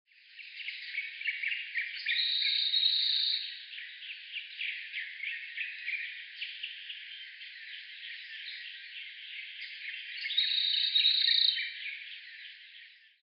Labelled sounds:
Chestnut-throated Apalis (Apalis porphyrolaema)
- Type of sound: song
- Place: Katimok Forest, Tugen Hills, Kenya
- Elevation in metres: 2230
- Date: 2014-11-08 10:00